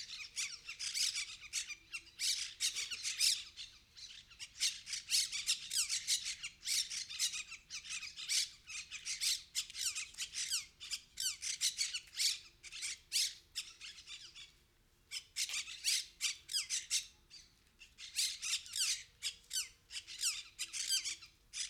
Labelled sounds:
Monk Parakeet (Myiopsitta monachus)
- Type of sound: call